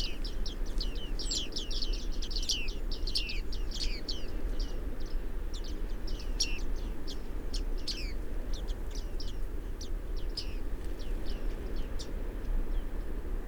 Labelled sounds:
Bearded Reedling (Panurus biarmicus)
- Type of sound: call